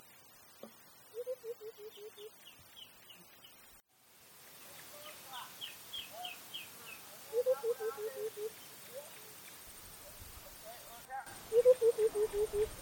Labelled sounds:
Senegal Coucal (Centropus senegalensis)
- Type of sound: song
- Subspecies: senegalensis
- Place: Allada, Atlantique, Benin
- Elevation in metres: 100
- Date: 2019-07-15 13:00